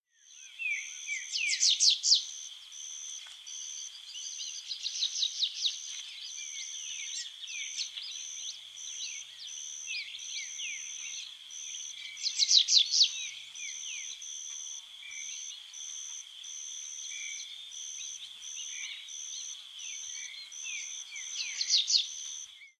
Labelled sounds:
Drab Seedeater (Sporophila simplex)
- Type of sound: song
- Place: Chirinos road, Cajamarca, Peru
- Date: 2007-12-27 08:10
- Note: ID certainty 100%. (Archiv. tape 522 side A track 148 seq. A)